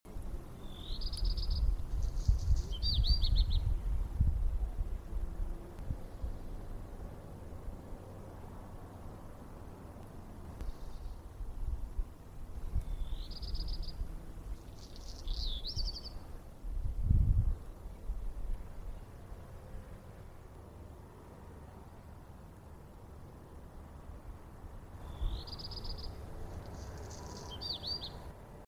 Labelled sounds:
Black Redstart (Phoenicurus ochruros)
- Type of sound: song
- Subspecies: gibraltariensis
- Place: Fort l'Ecluse, Léaz, Ain, France
- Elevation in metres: 700
- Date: 2007-06-09